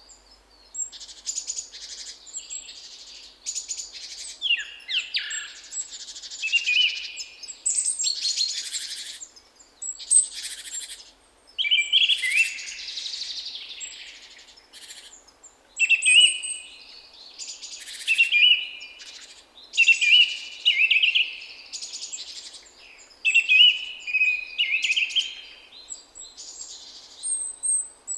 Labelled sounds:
Song Thrush (Turdus philomelos)
- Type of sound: song